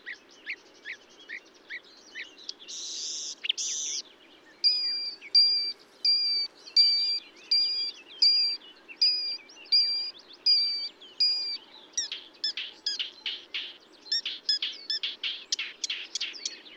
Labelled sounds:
Marsh Warbler (Acrocephalus palustris)
- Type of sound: song